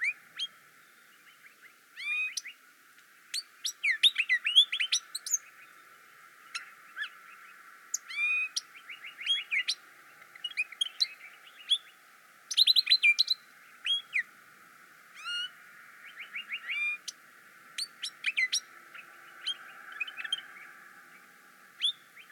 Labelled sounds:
Arabian Golden-winged Grosbeak (Rhynchostruthus percivali)
- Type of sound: song